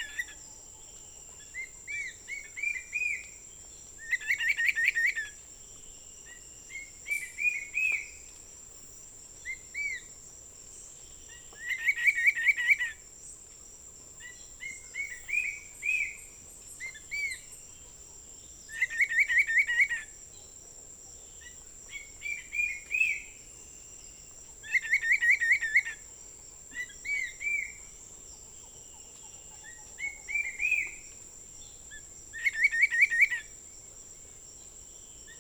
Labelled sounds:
Bright-rumped Attila (Attila spadiceus)